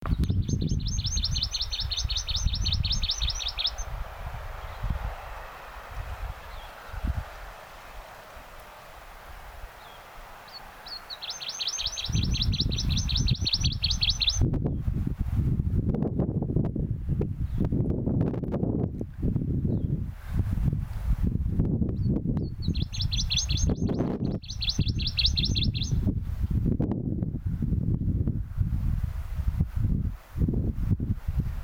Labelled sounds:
Barratt's Warbler (Bradypterus barratti)
- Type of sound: call
- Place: In Leucosidea near river, Tiffendal pass area, Eastern Cape, South Africa
- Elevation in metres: 2000
- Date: 2018-10-31 11:00